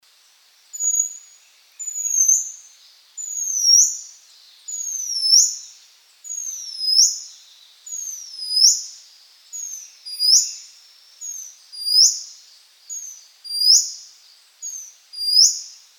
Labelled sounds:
Brazilian Laniisoma (Laniisoma elegans)
- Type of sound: song
- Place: Reserva Ecológica de Guapiaçu, RJ, Brazil
- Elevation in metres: 450
- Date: 2007-10-08 11:22
- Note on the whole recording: Male, response to playback